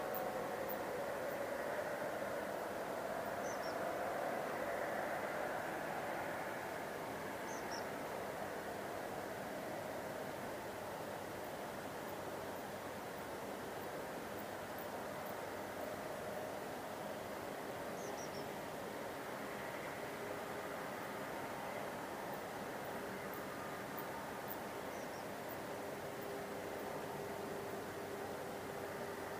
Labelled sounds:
Tree Pipit (Anthus trivialis)
- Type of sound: nocturnal flight call
- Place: Aarberg BE, Switzerland
- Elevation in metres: 440
- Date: 2023-08-16 04:00